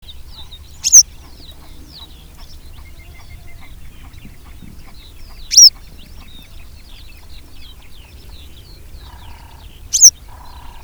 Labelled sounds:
Western Yellow Wagtail (Motacilla flava)
- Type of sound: call
- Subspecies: beema
- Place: Abzelilovskiy rayon, Respublika Bashkortostan, Russian Federation
- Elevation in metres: 400
- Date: 2016-05-06 09:00